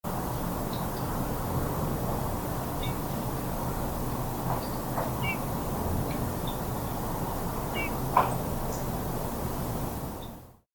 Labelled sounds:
Eurasian Bullfinch (Pyrrhula pyrrhula)
- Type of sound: nocturnal flight call
- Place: Helsinki, Helsinki, Uusimaa, Finland
- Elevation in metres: 40
- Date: 2020-10-25 04:20